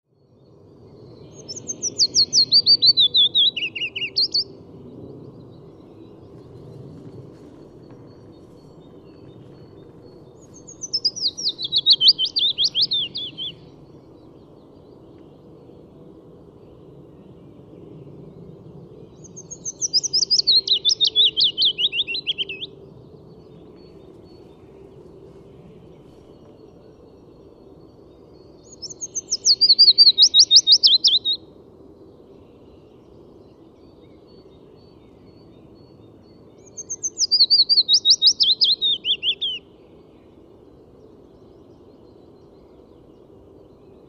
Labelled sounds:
Willow Warbler (Phylloscopus trochilus)
- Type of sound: song
- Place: Viernheimer Heide, Germany
- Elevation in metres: 97
- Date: 2011-04-17 8:20